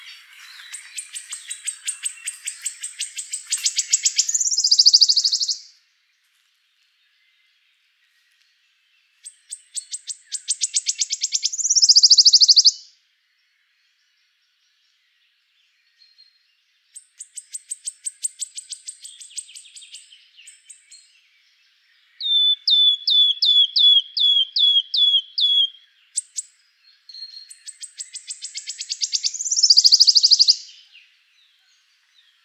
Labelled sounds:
Wood Warbler (Phylloscopus sibilatrix)
- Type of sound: call, song
- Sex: male
- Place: Teliţa, Comuna Frecăței, Județul Tulcea, Romania
- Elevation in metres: 170
- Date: 2014-05-04 08:30